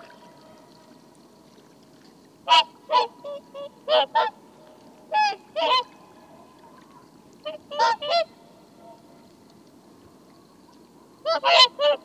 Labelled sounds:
Whooper Swan (Cygnus cygnus)
- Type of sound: alarm call